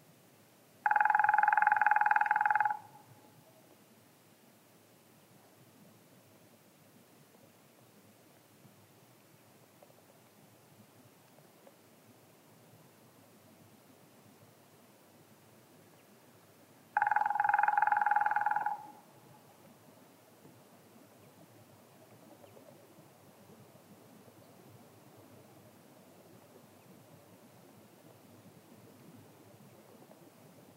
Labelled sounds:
Grey-headed Woodpecker (Picus canus)
- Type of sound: drumming